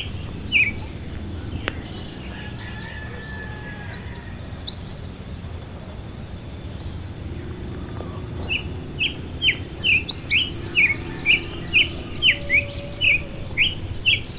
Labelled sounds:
Slate-throated Whitestart (Myioborus miniatus)
- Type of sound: song